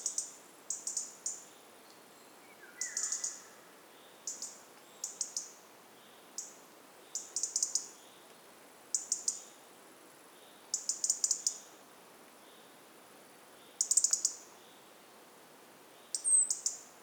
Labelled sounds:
European Robin (Erithacus rubecula)
- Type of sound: alarm call